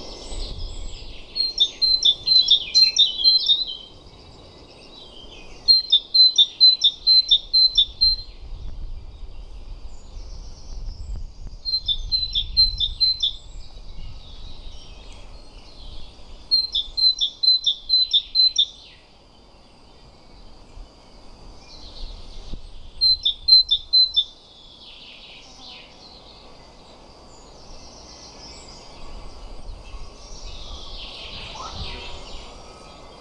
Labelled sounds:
Great Tit (Parus major)
- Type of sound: song